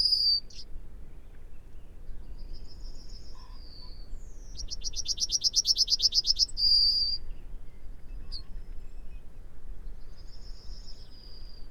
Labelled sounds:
Yellowhammer (Emberiza citrinella)
- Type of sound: song